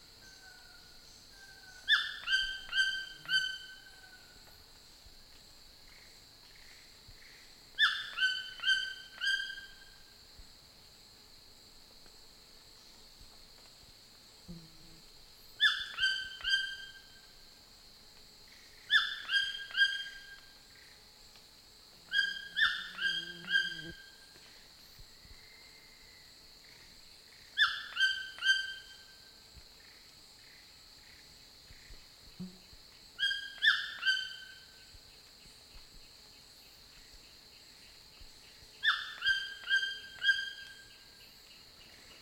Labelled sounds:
White-throated Toucan (Ramphastos tucanus)